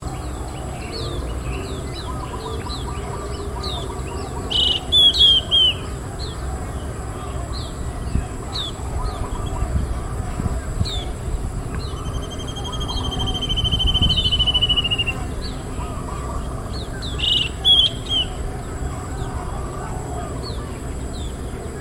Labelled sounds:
Little Bronze Cuckoo (Chrysococcyx minutillus)
- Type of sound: song
- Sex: male
- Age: adult
- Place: Sekinchan, Selangor, Malaysia
- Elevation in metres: 10
- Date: 2022-05-28 09:30
- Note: at least 3 individual male